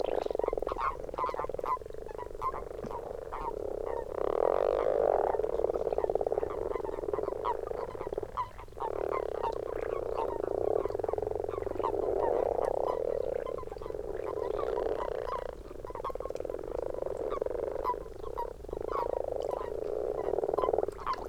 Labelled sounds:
Common Frog (Rana temporaria)
- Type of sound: advertisement call